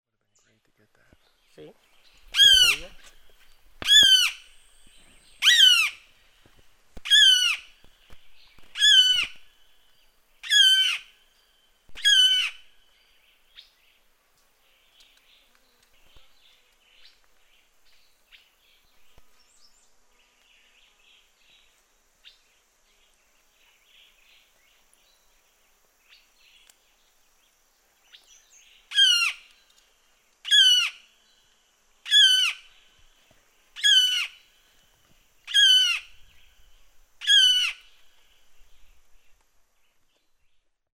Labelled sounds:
Ridgway's Hawk (Buteo ridgwayi)
- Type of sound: call
- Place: Los Limones, Dominican Republic
- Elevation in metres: 257
- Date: 2009-04-25 11:00
- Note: female near nest